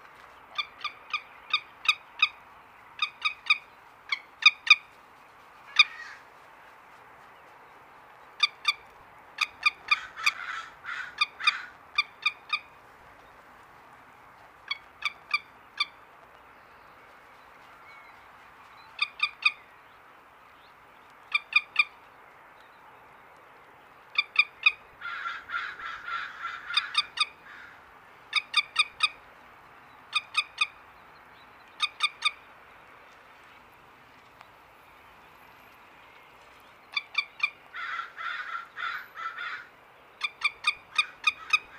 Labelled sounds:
Willet (Tringa semipalmata)
- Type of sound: flight call